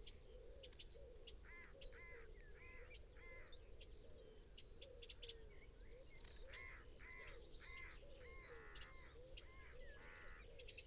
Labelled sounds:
Eurasian Wren (Troglodytes troglodytes)